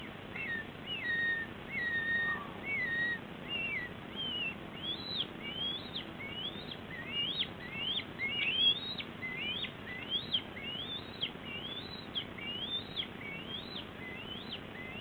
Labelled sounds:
Crested Honey Buzzard (Pernis ptilorhynchus)
- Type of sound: begging call
- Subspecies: orientalis
- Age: nestling
- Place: Northern Taiwan, Taiwan
- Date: 2021-07-08 13:48